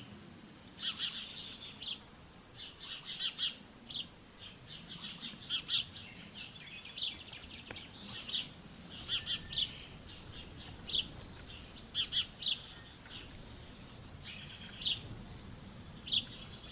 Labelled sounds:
House Sparrow (Passer domesticus)